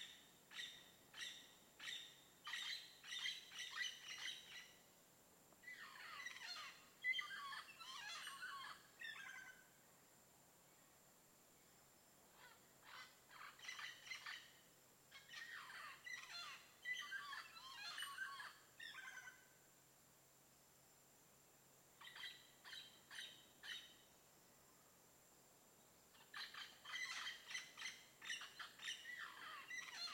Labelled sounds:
Southern Mealy Amazon (Amazona farinosa)
- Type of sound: song